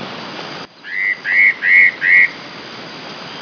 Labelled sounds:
Spot-breasted Parrotbill (Paradoxornis guttaticollis)
- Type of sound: song
- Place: Doi Lang, Chiang Mai, Thailand
- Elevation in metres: 1600
- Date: 2014-07-21 10:20